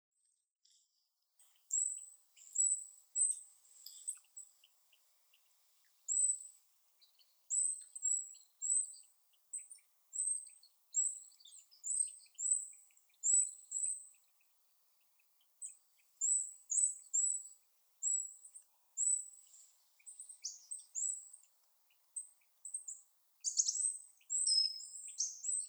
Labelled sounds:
Goldcrest (Regulus regulus)
- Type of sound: call, song
- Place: Brumunddal, Langodden, Furnesfjorden, Norway
- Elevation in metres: 120
- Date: 2018-09-08 18:25